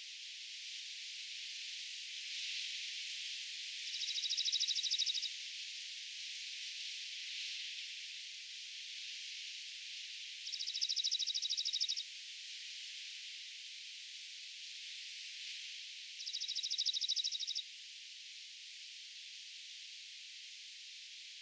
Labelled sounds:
Dark-eyed Junco (Junco hyemalis)
- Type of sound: song